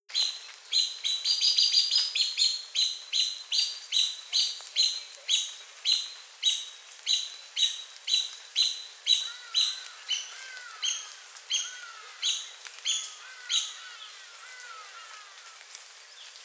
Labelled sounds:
Crowned Hornbill (Lophoceros alboterminatus)
- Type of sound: call
- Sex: male
- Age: adult
- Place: Aberdare Country Club, Nyeri County, Kenya
- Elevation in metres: 2000
- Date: 2024-04-02 09:30
- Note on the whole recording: Bird calling in tree (about 20 feet) in wooded garden. Recording amplified, noise below 400 kHz removed, and high pass filter applied using Audacity